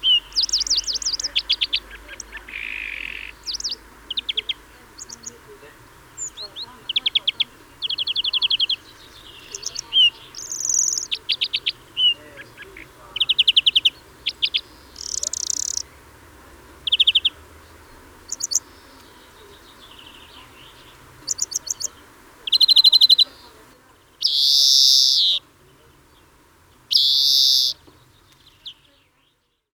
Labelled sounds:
European Greenfinch (Chloris chloris)
- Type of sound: song